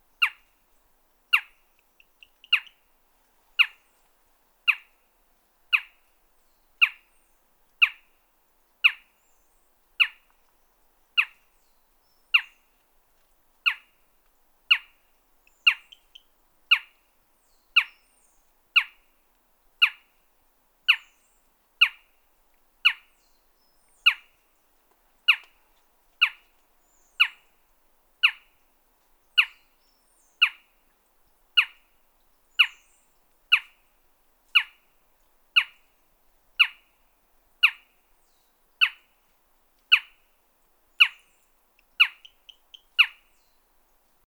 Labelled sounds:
Junin Tapaculo (Scytalopus gettyae)
- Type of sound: song